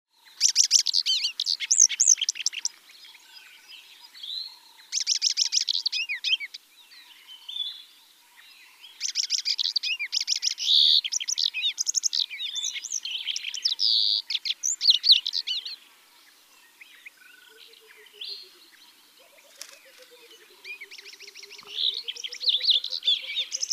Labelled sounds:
Brimstone Canary (Crithagra sulphurata)
- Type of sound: song
- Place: Bontebok National Park, Swellendam, Western Cape, South Africa
- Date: 2017-09-29 08:00